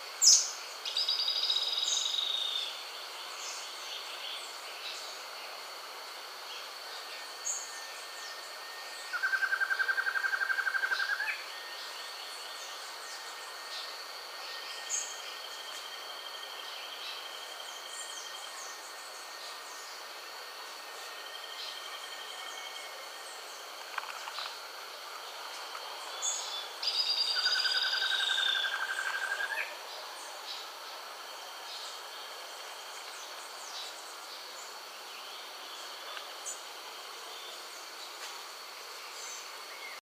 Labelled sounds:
Southern Beardless Tyrannulet (Camptostoma obsoletum)
- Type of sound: song